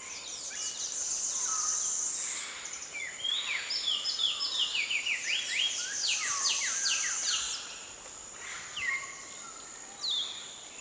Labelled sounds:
Principe Weaver (Ploceus princeps)
- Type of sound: song